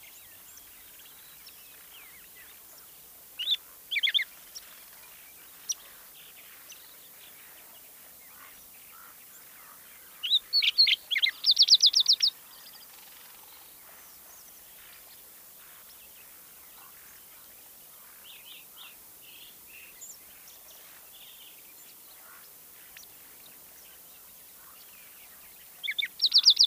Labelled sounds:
Lark Sparrow (Chondestes grammacus)